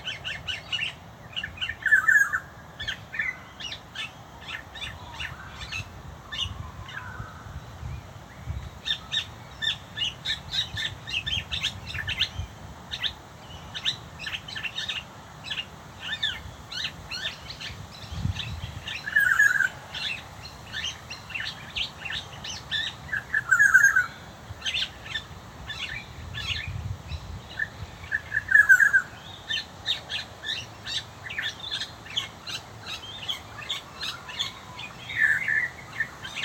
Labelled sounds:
Olive-backed Oriole (Oriolus sagittatus)
- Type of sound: song